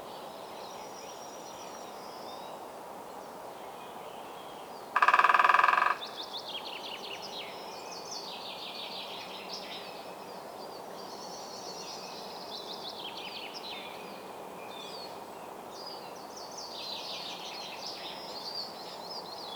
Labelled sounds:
Great Spotted Woodpecker (Dendrocopos major)